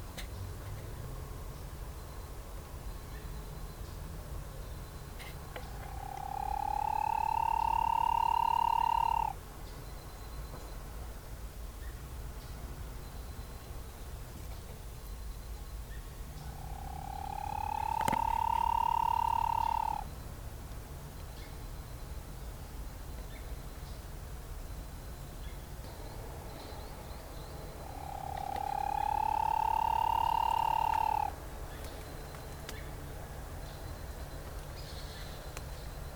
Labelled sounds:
White-breasted Tapaculo (Eleoscytalopus indigoticus)
- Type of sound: song